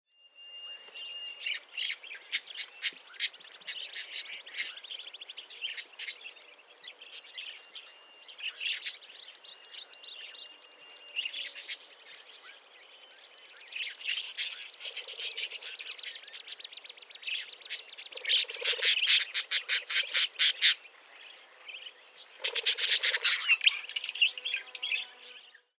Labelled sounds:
Budgerigar (Melopsittacus undulatus)
- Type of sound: call
- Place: Paroo Darling National Park, New South Wales, Australia
- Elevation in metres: 120
- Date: 2020-08-25 09:00